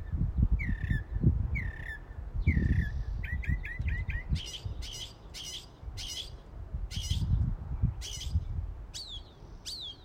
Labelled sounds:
Northern Mockingbird (Mimus polyglottos)